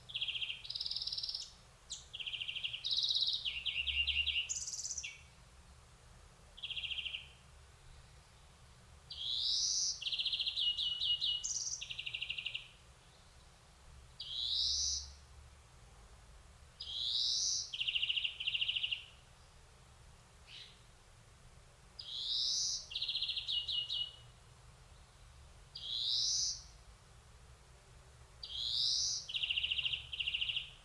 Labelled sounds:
European Greenfinch (Chloris chloris)
- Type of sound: song